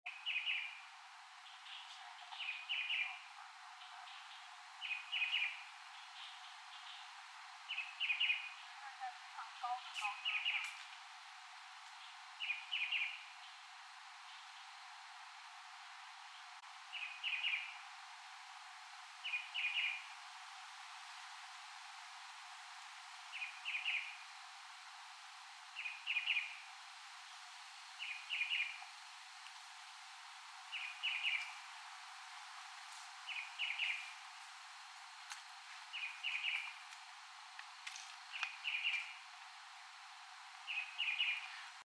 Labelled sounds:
Blyth's Shrike-babbler (Pteruthius aeralatus)
- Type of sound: song
- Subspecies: ricketti
- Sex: male
- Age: adult
- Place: Hainan, China
- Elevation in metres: 1100
- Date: 2019-02-17 10:00